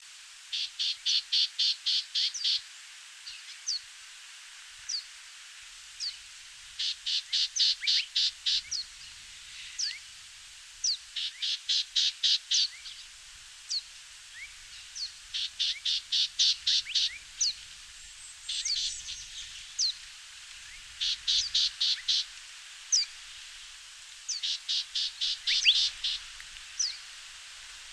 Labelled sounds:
Black-tailed Gnatcatcher (Polioptila melanura)
- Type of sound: call
- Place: Saguaro National Park, AZ, United States
- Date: 2007-02-19 08:45
- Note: ID certainty 100%. (Archiv. tape 500 side A track 427 seq. A)